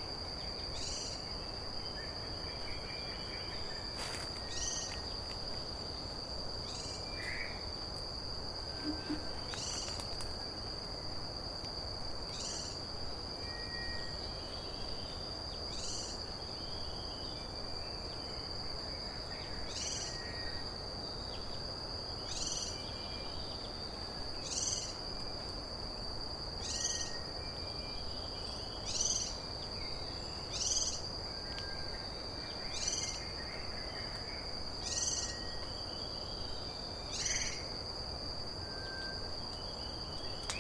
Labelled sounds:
Forest White-eye (Zosterops stenocricotus)
- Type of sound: alarm call